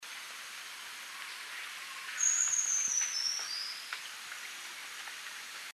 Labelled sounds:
Hook-billed Hermit (Glaucis dohrnii)
- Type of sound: flight call
- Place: Ribeirão Ronca Água, Estação Veracel, Santa Cruz Cabrália, Bahia, Brazil
- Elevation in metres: 85
- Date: 2004-02-08 10:20
- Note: DCB 468-17